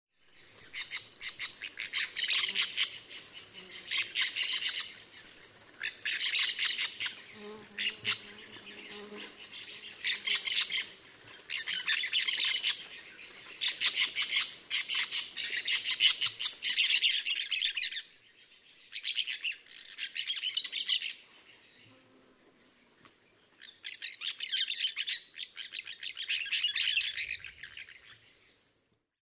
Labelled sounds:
Cobalt-winged Parakeet (Brotogeris cyanoptera)